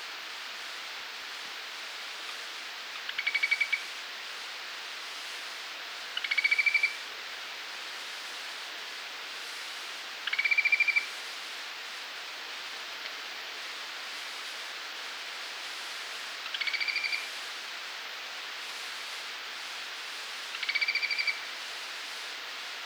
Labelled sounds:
Zimmer's Tody-Tyrant (Hemitriccus minimus)
- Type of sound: song